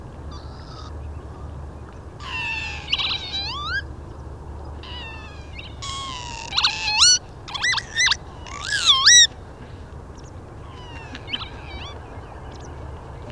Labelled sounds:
Northern Lapwing (Vanellus vanellus)
- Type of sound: call
- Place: Montfoort, Montfoort, Utrecht, Netherlands
- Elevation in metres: 0
- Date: 2021-04-08 20:50